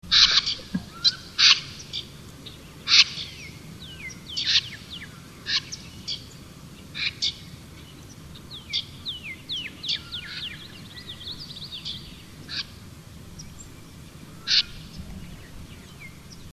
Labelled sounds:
Wilson's Snipe (Gallinago delicata)
- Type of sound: flight call
- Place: Santee National Wildlife Refuge, South Carolina, United States
- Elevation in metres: 30
- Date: 2007-03-27 14:30
- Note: calls from a small flock just flushed